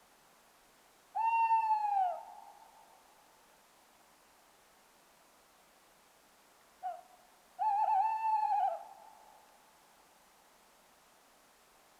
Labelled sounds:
Tawny Owl (Strix aluco)
- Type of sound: song
- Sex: male
- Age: adult
- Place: Gmina Gniewino (near Salino), Wejherowo County, Pomeranian Voivodeship, Poland
- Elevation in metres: 110
- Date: 2021-03-31 23:40